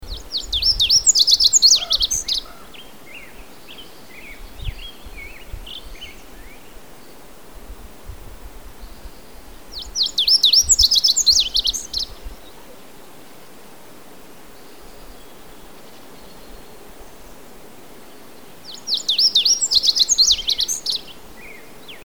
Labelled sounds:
Lazuli Bunting (Passerina amoena)
- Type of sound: song
- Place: Darrington, Skagit County, Washington, United States
- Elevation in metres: 120
- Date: 2019-05-30 15:00
- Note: found across the street from parking singing without provocation. lured closer by playing call to obtain song